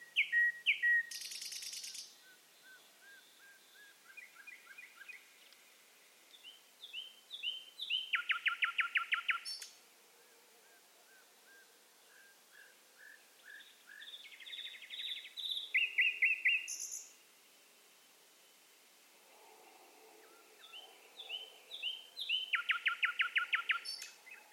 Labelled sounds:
Common Nightingale (Luscinia megarhynchos)
- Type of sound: song